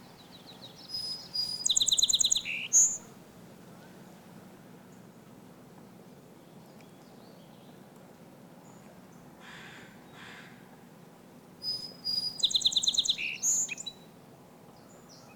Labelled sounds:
Song Sparrow (Melospiza melodia)
- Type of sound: song